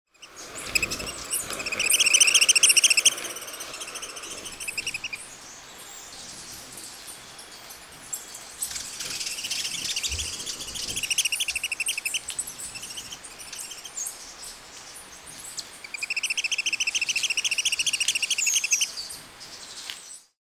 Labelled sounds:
Purple-bibbed Whitetip (Urosticte benjamini)
- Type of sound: call
- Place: Tandayapa Bird Lodge, Tandayapa Valley, Pichincha, Ecuador
- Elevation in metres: 1750
- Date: 2012-01-15 10:50